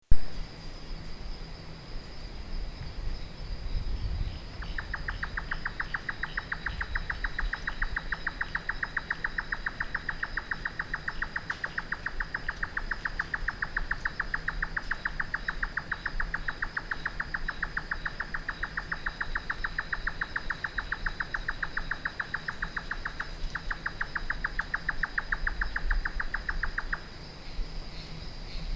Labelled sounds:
Grey Nightjar (Caprimulgus jotaka)
- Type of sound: call
- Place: Kanpetlet (near Nghka), Mindat, Chin State, Myanmar
- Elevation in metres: 2700
- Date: 2017-01-27 20:00